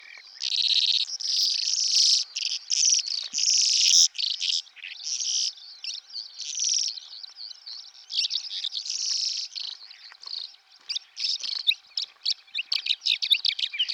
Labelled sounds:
Calandra Lark (Melanocorypha calandra)
- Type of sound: call, song
- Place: Campo de Belchite (near Codo), Zaragoza, Aragon, Spain
- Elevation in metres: 260
- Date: 2022-05-17 20:00